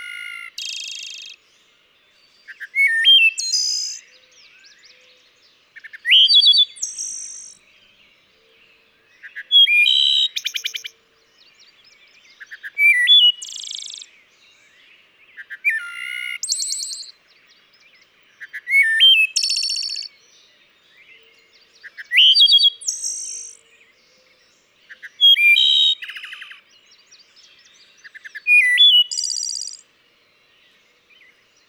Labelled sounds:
Wood Thrush (Hylocichla mustelina)
- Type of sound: dawn song